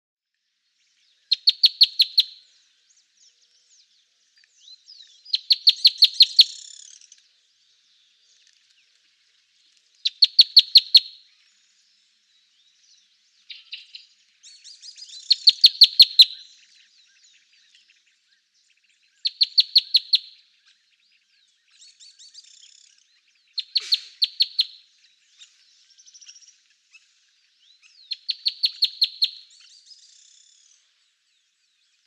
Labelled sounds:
Chaco Earthcreeper (Tarphonomus certhioides)
- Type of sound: song
- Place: North of Cafayate, Salta, Argentina
- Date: 2013-10-14 09:00
- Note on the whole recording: Also Tufted Tit-Spinetail